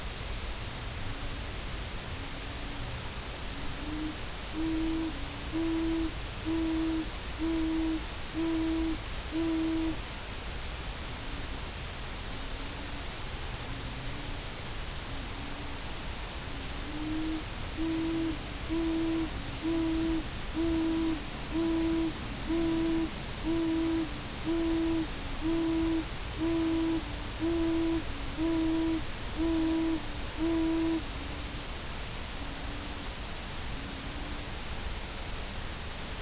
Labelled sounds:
Tawny Frogmouth (Podargus strigoides)
- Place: Yallingup, City of Busselton, Western Australia, Australia
- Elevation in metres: 10
- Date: 2023-04-01 20:00